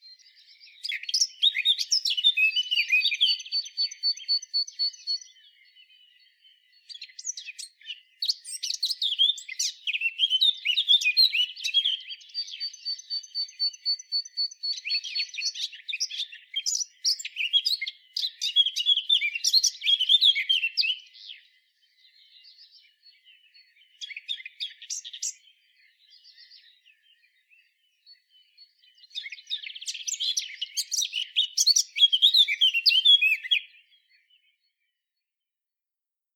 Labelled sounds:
Eurasian Blackcap (Sylvia atricapilla)
- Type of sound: song